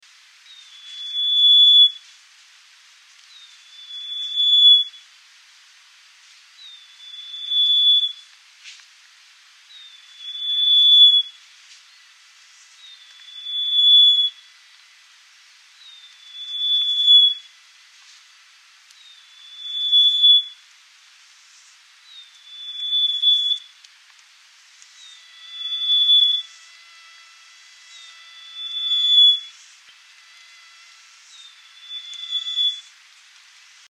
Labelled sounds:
Crossley's Vanga (Mystacornis crossleyi)
- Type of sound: call
- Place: Ranomafana National Park, Madagascar
- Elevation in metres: 1201
- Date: 2010-11-12 8:45